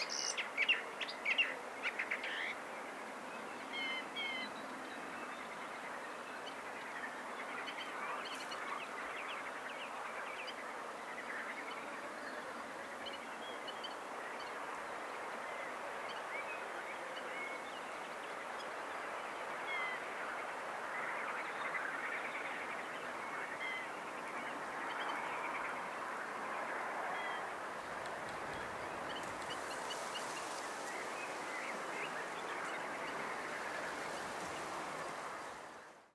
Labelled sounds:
Eurasian Blackcap (Sylvia atricapilla)